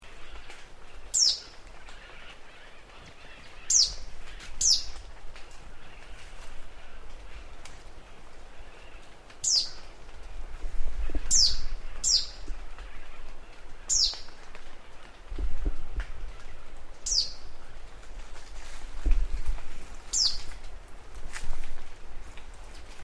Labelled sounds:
Black-throated Antbird (Myrmophylax atrothorax)
- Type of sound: call
- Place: Manu Learning Center, Madre de Dios, Peru
- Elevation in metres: 500
- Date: 2011-06-28 12:28